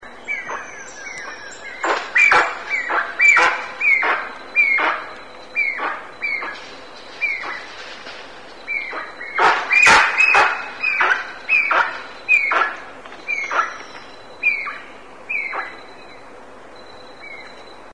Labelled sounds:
Red-faced Guan (Penelope dabbenei)
- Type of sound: alarm call
- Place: Bolivia Alarachi, Tarija, Bolivia
- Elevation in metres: 1300
- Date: 2004-08-31 8:37